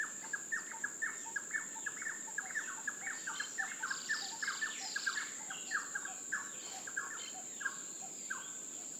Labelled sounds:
Bicolored Wren (Campylorhynchus griseus)
- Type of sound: call
- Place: Santa Marta, Santa Marta, Magdalena, Colombia
- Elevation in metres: 20
- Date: 2017-10-01 06:00